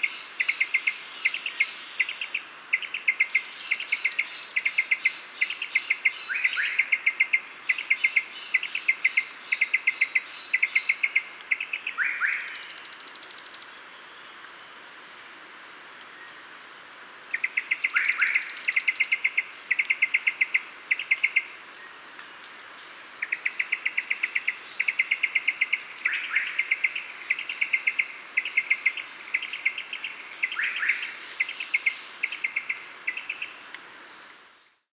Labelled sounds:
Moustached Tinkerbird (Pogoniulus leucomystax)
- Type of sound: song